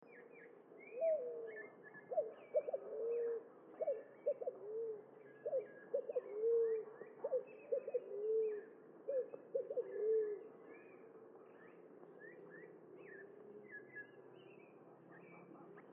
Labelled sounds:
Red-billed Pigeon (Patagioenas flavirostris)
- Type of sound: song
- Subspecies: restricta
- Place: Reserva Ecológica Sierra de San Juan--La Noria, Nayarit, Mexico
- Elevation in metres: 1100
- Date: 2019-04-24 10:01